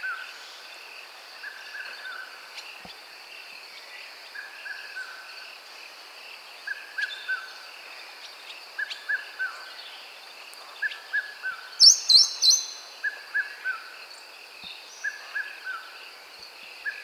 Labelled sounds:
Meyer's Parrot (Poicephalus meyeri)
- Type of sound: call